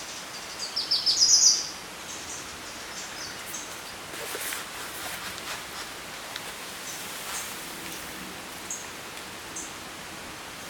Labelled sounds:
Slate-throated Whitestart (Myioborus miniatus)